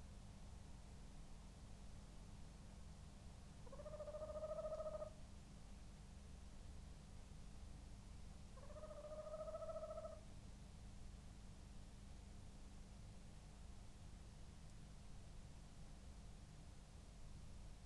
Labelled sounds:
Tawny Owl (Strix aluco)
- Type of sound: call